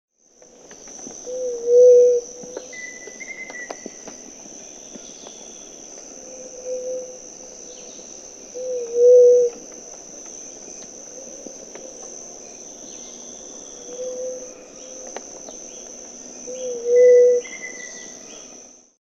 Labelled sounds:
White-tipped Dove (Leptotila verreauxi)
- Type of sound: song
- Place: La Mision Limestone hills, Falcon, Venezuela
- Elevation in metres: 50
- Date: 1997-02-01 09:00
- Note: ID certainty 100%. (Archiv. tape 52 side B track 2 seq. A)